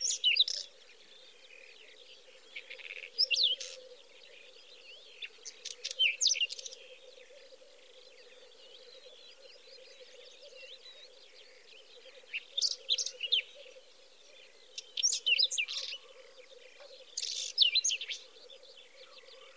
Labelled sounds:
Whinchat (Saxicola rubetra)
- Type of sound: song